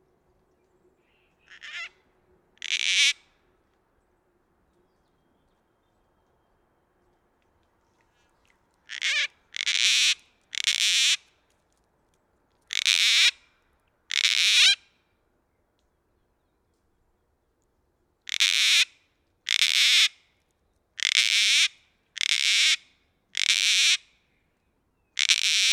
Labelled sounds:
Gang-gang Cockatoo (Callocephalon fimbriatum)
- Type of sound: call